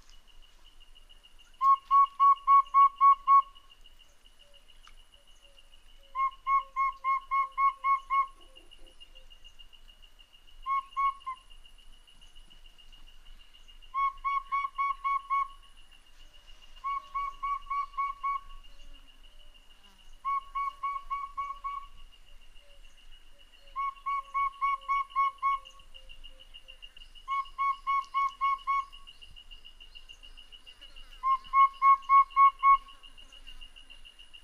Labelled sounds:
White-spotted Flufftail (Sarothrura pulchra)
- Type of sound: song